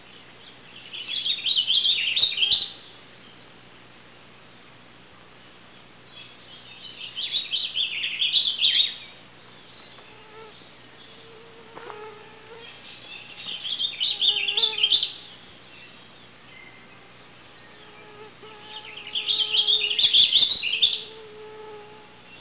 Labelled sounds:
Brown-capped Vireo (Vireo leucophrys)
- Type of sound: song
- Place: Rancho El Cielo, Tamaulipas, Mexico
- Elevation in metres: 1000
- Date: 2000-06-04 14:00
- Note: ID certainty 100%. (Archiv. tape 103 side B track 22 seq. A)